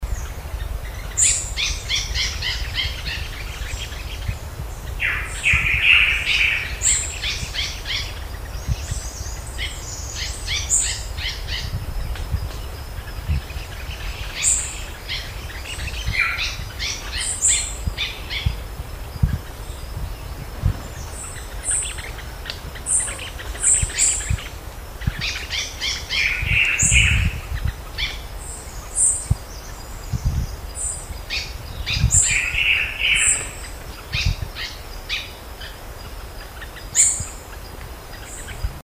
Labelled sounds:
Grey-hooded Flycatcher (Mionectes rufiventris)
- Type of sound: alarm call
- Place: Reserva Ecológica de Guapiaçu, RJ, Brazil
- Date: 2007-08-18 08:40